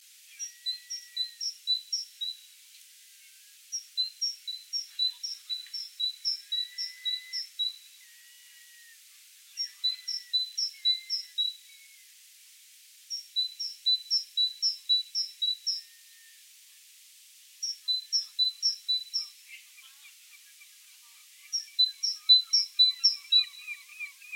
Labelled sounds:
Great Tit (Parus major)
- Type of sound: song
- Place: Straumsbukta SNI, Norway
- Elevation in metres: 10
- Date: 2017-04-14 09:00